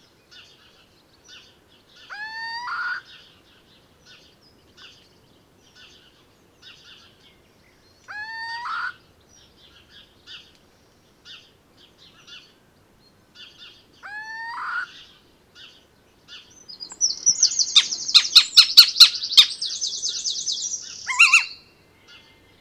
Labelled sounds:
Little Owl (Athene noctua)